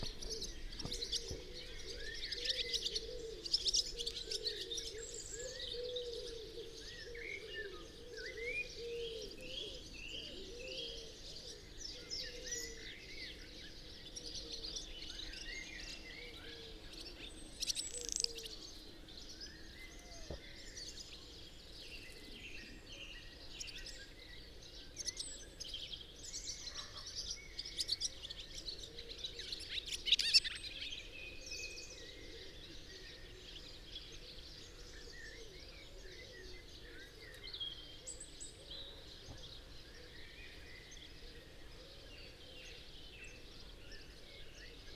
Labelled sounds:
Barn Swallow (Hirundo rustica)
- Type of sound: song
- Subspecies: rustica
- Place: Post Box (near Helperthorpe), North Yorkshire, England, United Kingdom
- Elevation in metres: 80
- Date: 2022-07-03 07:53